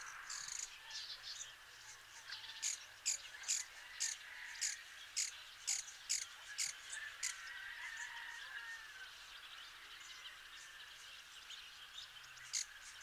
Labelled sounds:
Berylline Hummingbird (Saucerottia beryllina)
- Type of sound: call
- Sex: female
- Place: San Agustín Etla, San Pablo Etla, Oaxaca, Mexico
- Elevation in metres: 1700
- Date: 2021-01-03 08:00